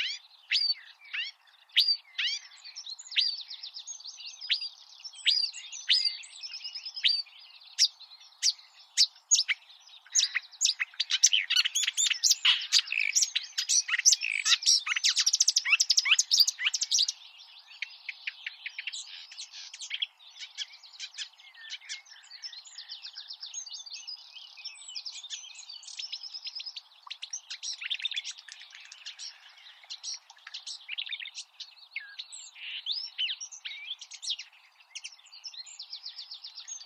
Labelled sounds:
Marsh Warbler (Acrocephalus palustris)
- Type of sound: song